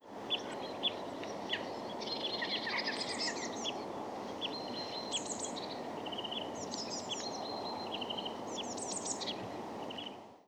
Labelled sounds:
Parrot Crossbill (Loxia pytyopsittacus)
- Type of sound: flight call
- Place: Baggböle, Umeå, Västerbottens län, Sweden
- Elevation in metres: 10
- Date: 2021-03-22 07:00